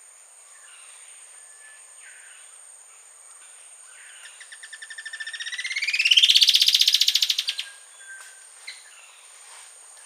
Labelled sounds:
Striped Woodcreeper (Xiphorhynchus obsoletus)